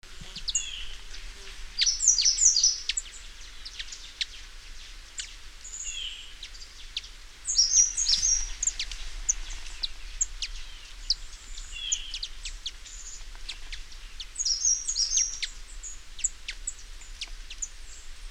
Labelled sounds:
White-throated Bushtit (Aegithalos niveogularis)
- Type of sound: call, feeding/contact calls
- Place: Mud Hut, Chopta/Chamoli, Uttarakhand, India
- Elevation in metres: 3050
- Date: 2018-03-18 14:32